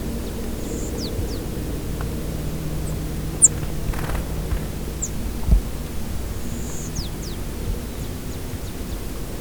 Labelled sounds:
Ash-breasted Sierra Finch (Geospizopsis plebejus)
- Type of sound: song
- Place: 105 km W Patacamaya, Oruro, BO, Bolivia
- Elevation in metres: 4100
- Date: 2005-12-07 06:22
- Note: track T560. Habitat: Altiplano; rocky dry gullies. Weather: Clear. Perch height: 1m. Distance to observer: 15m. Id-ed by: Sight. Sex of main vocalizer: M. Number vocalizing: 1